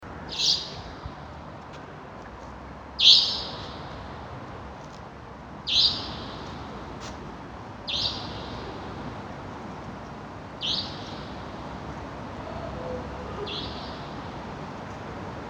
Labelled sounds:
Savanna Nightjar (Caprimulgus affinis)
- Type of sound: imitation, song
- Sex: male
- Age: adult
- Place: OCT, Shenzhen Shi, Guangdong Sheng, China
- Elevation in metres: 20
- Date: 2018-03-26 18:56